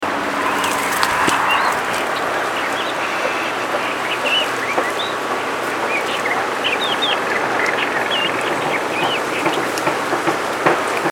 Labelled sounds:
Saipan Reed Warbler (Acrocephalus hiwae)
- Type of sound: song
- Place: Saipan, Northern Mariana Islands, Micronesia
- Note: bird singing from dense vegetation